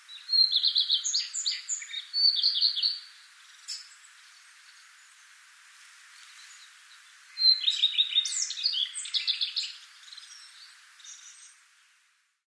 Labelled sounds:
Common Redstart (Phoenicurus phoenicurus)
- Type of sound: Song